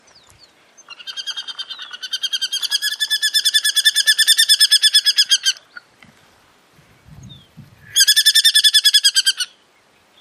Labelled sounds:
Aplomado Falcon (Falco femoralis)
- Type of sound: flight call, song
- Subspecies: femoralis
- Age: adult
- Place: Parque Estadual do Esphinillo Barra do Quaraí, Brazil
- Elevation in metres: 70
- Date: 2021-11-03 16:17